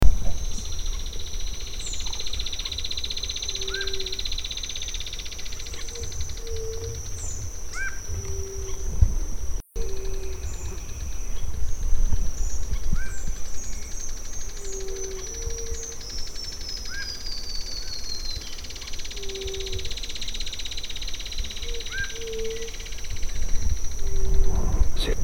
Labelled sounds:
Olivaceous Woodcreeper (Sittasomus griseicapillus)
- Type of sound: song
- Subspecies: sylviellus
- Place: Forestal Belga (Cruce Caballero), San Pedro, Misiones, Argentina
- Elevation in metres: 420
- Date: 2019-10-10 10:00